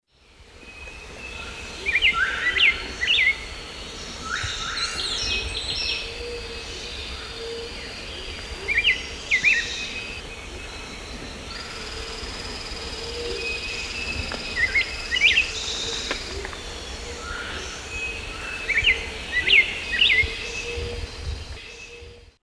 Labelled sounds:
Golden Grosbeak (Pheucticus chrysogaster)
- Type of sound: song
- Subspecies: chrysogaster
- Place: Loja: Macará-Zapotillo road, Ecuador
- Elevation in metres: 600